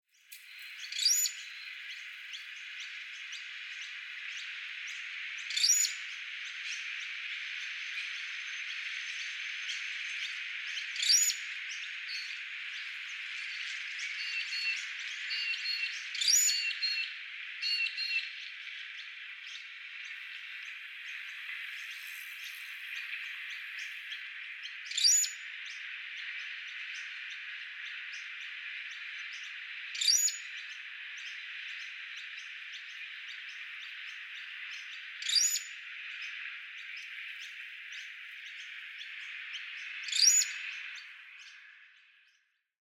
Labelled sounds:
Buff-banded Rail (Hypotaenidia philippensis)
- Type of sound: alarm call
- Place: Globe Derby Park, City of Salisbury, South Australia, Australia
- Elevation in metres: 0
- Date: 2021-10-14 07:30
- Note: Calls from dense tangled lignum vegetation along a flowing seasonal creek. There was considerable traffic noise cleaned up with a high-pass filter. Age and sex of species was not determined as birds were not observed but heard only